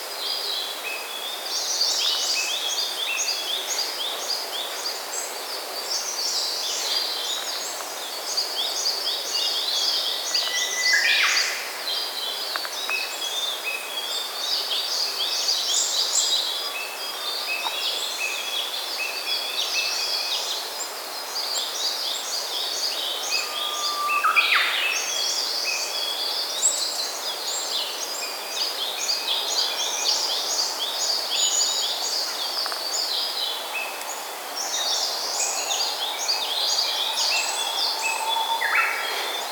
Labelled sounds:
Japanese Bush Warbler (Horornis diphone)
- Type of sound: call, song
- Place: Karuizawa Yacho No Mori, Nagano, Japan
- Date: 2018-05-14 05:11